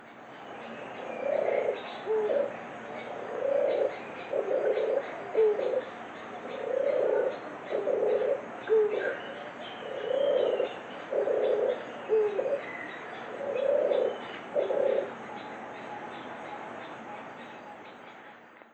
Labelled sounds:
Adamawa Turtle Dove (Streptopelia hypopyrrha)
- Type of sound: song
- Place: Wassadou, Tambacounda, Senegal
- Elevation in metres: 10
- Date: 2018-12-22 18:00
- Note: Single bird singing from a tree in riparian woodland, in response to another bird in the distance